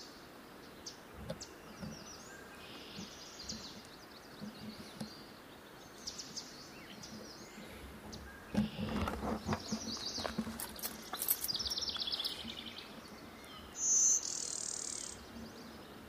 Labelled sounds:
Blue-winged Warbler (Vermivora cyanoptera)
- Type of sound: song